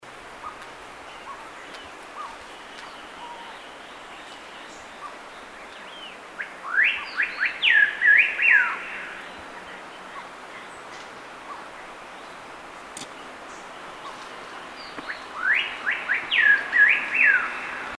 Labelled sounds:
Striated Laughingthrush (Grammatoptila striata)
- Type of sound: call, song
- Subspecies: cranbrooki
- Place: Tashigang, Trashigang, Bhutan
- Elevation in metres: 800
- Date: 2012-11-18 08:00
- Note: Several birds in thick forest singing and calling above Tashigang